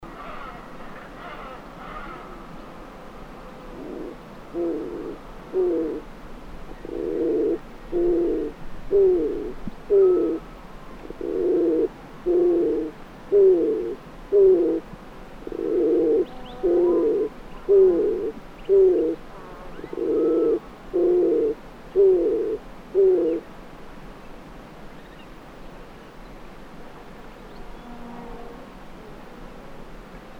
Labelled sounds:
Dusky Turtle Dove (Streptopelia lugens)
- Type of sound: song
- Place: Ankjober Escarpment, North Shewa, Amhara, Ethiopia
- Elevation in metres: 3400
- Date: 2011-11-01 08:25
- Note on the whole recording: Sound engineered top some extent, but esp. volume upped